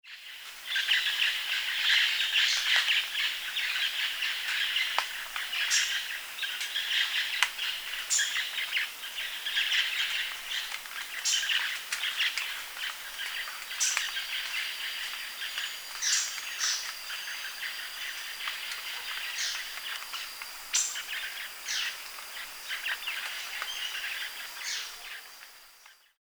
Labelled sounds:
Scaly-headed Parrot (Pionus maximiliani)
- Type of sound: canto em voo
- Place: Fazenda Folha Seca - Jonas, Brazil
- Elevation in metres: 10
- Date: 2018-05-16 07:40